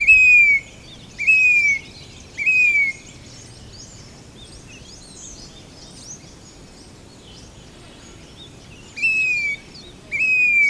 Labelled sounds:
Grey-bellied Cuckoo (Cacomantis passerinus)
- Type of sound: call, song
- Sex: male
- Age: adult
- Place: Bhupal housing Colony, Tirupati, Chittoor, Andhra Pradesh, India
- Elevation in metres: 130
- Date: 2020-07-02 13:00